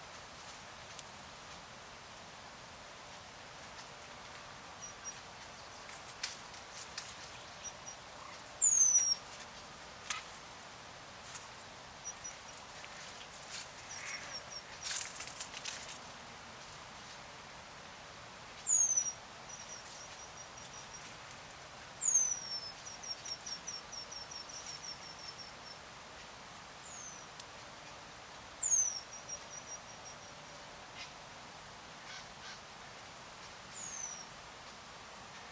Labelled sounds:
Eurasian Penduline Tit (Remiz pendulinus)
- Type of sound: call